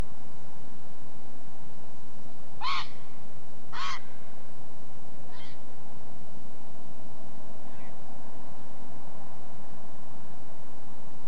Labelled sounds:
Grey Heron (Ardea cinerea)
- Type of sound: nocturnal flight call
- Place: Ballyvoge, Cork, County Cork, Ireland
- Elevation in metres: 50
- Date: 2021-09-28 03:00